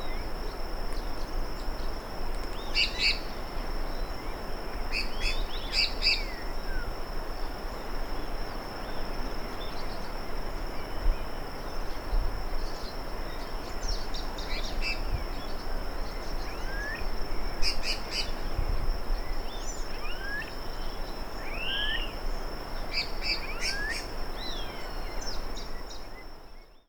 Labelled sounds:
Pale-breasted Thrush (Turdus leucomelas)
- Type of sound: call